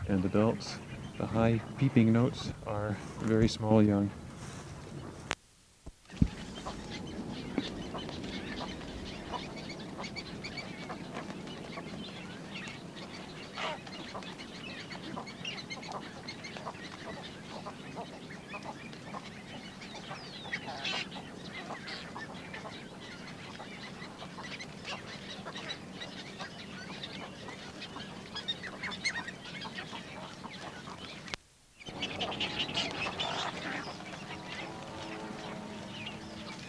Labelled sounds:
Western Cattle Egret (Bubulcus ibis)
- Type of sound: song